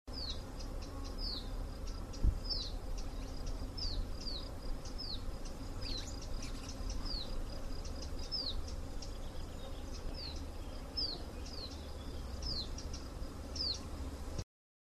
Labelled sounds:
Iberian Chiffchaff (Phylloscopus ibericus)
- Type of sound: call
- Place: Tourém, Montalegre, Vila Real, Portugal
- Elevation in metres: 900
- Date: 2019-06-15 16:01